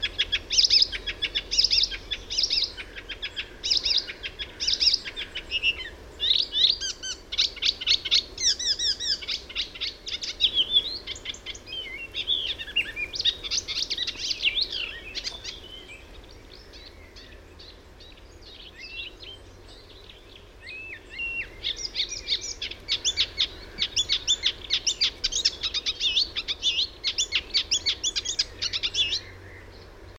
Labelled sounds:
Icterine Warbler (Hippolais icterina)
- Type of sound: song